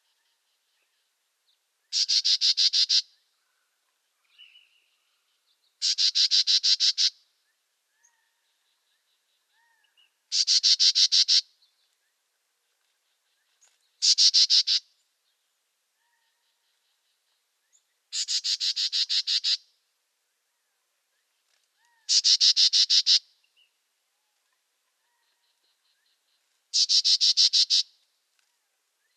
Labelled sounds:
Black-tailed Gnatcatcher (Polioptila melanura)